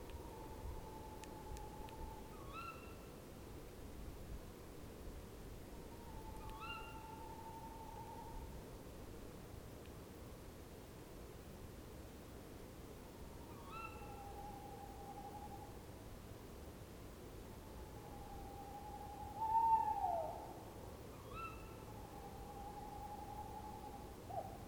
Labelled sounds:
Tawny Owl (Strix aluco)